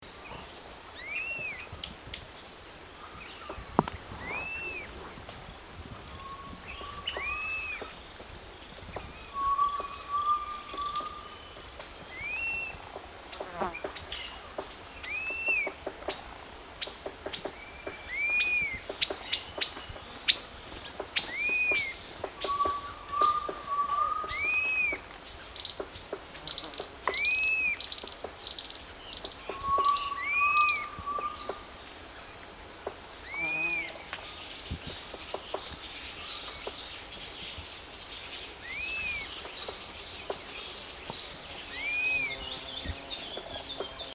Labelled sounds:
Chestnut-capped Puffbird (Bucco macrodactylus)
- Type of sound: song
- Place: Rio Chandless - Parque Estadual Chandless, Manoel Urbano - Acre, Brazil
- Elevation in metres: 180
- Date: 2019-05-07 07:30